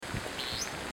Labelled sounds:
Paperbark Flycatcher (Myiagra nana)
- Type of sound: call
- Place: Jabiru, West Arnhem Shire, Northern Territory, Australia
- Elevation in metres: 20
- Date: 2017-04-12 14:45